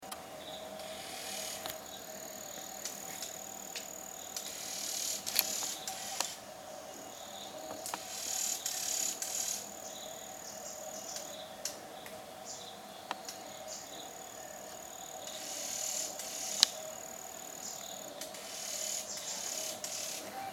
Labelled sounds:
White-bellied Blue Flycatcher (Cyornis pallidipes)
- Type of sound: call
- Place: Cotigao Wildlife Sanctuary, South Goa, Goa, India
- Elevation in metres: 550
- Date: 2016-11-07 12:30